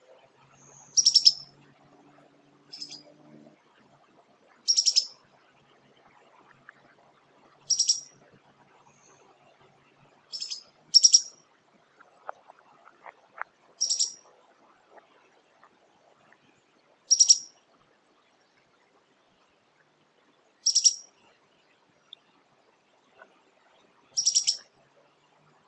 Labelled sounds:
Streak-headed Antbird (Drymophila striaticeps)
- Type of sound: call
- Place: Chical road, Carchi, Ecuador
- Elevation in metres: 2150
- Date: 2011-05-02 10:00